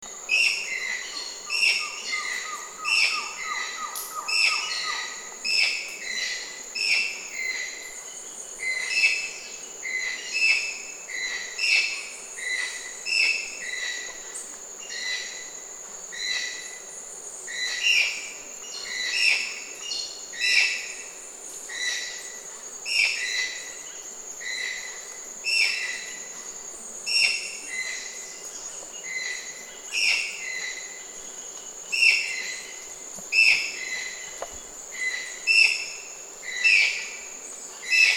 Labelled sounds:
Channel-billed Toucan (Ramphastos vitellinus)
- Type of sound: call, song
- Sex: female, male
- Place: RPPN Estação Veracel, Porto Seguro, Bahia, Brazil
- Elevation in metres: 90
- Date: 2017-04-04 07:00
- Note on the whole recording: FCF2053 - Fonoteca Casa da Floresta